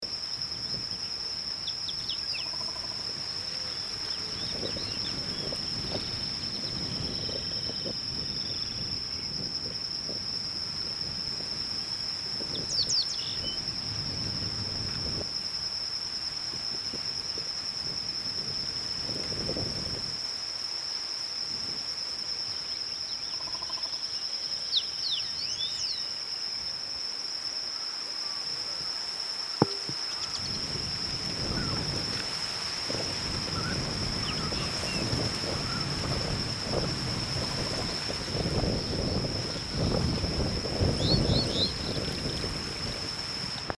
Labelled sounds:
Yellow-winged Blackbird (Agelasticus thilius)
- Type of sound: call
- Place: Mostardas, State of Rio Grande do Sul, Brazil
- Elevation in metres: 10
- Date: 2019-11-22 06:30